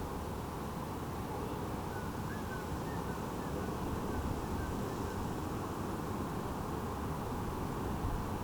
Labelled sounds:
Common Scoter (Melanitta nigra)
- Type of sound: nocturnal flight call
- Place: Auburn Road Gardens, Ireland
- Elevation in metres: 50
- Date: 2022-11-05 22:30